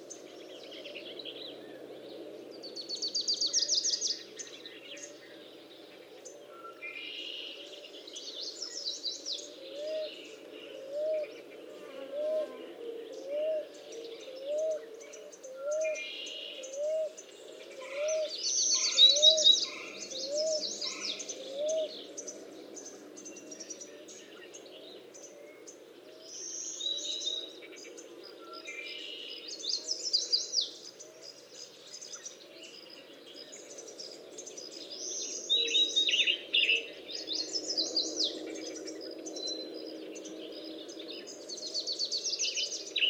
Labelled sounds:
Common Ground Dove (Columbina passerina)
- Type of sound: song